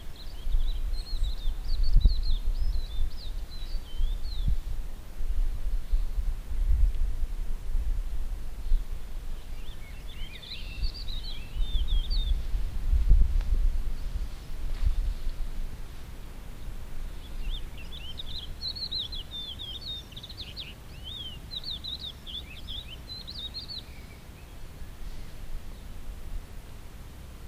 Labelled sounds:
Crested Lark (Galerida cristata)
- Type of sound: song
- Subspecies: cristata
- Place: Biscarrosse, Landes, Aquitaine, France
- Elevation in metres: 10
- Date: 2015-06-10 10:30